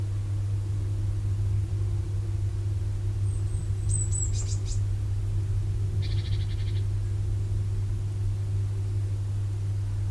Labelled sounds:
Great Tit (Parus major)
- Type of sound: call
- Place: Roosendaal, Roosendaal, Noord-Brabant, Netherlands
- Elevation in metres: 10
- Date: 2020-08-16 06:58